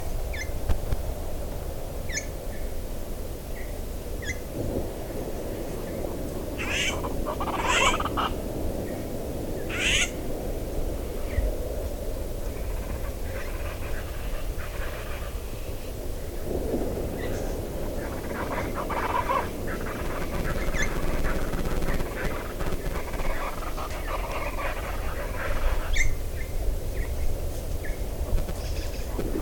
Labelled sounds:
Mexican Cacique (Cassiculus melanicterus)
- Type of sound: call, flight call
- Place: Barra de Potosí, Petatlán, Guerrero, Mexico
- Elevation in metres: 10
- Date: 2021-12-14 09:00